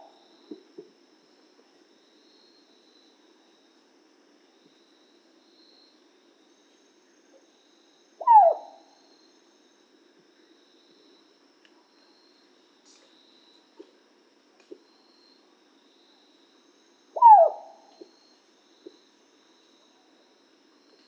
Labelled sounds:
Collared Scops Owl (Otus lettia)
- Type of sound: song